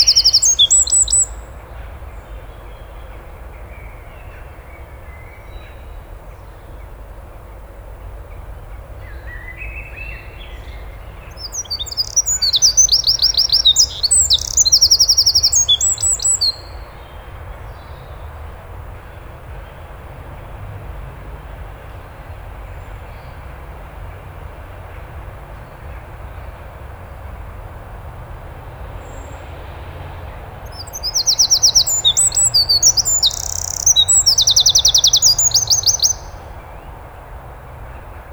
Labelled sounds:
Eurasian Wren (Troglodytes troglodytes)
- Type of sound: song